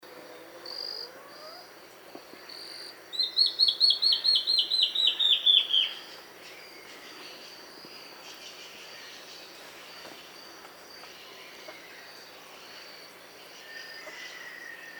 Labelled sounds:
Black-faced Antbird (Myrmoborus myotherinus)
- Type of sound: song
- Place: Serra dos Carajás. Grota Funda road, Brazil
- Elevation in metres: 240
- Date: 2005-10-29 07:30
- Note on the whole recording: terra firme forest - pair in dense undergrowth with bamboo